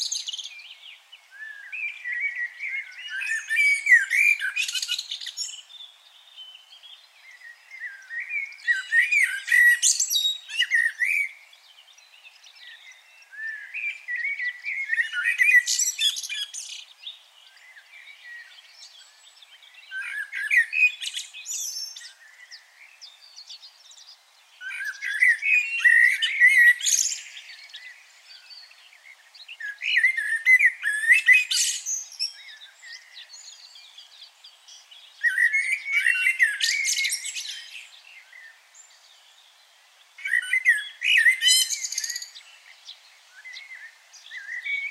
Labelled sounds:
Common Blackbird (Turdus merula)
- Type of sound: song